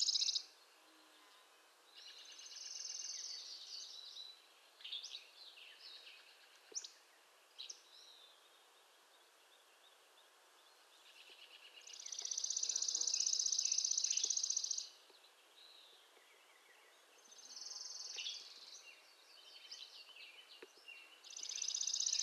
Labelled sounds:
Chipping Sparrow (Spizella passerina)
- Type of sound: song